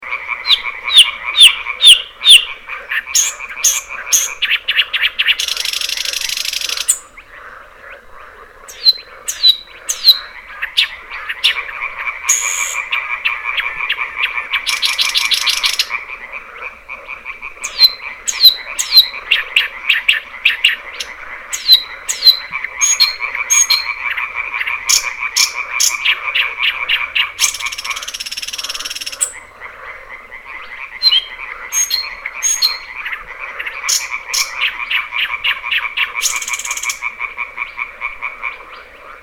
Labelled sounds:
Thrush Nightingale (Luscinia luscinia)
- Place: Biebrza, Bagno Ławki (Ławki Swamp), Lower Biebrza Basin, Grobla Honczarowska, Poland
- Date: 2012-05-05 23:50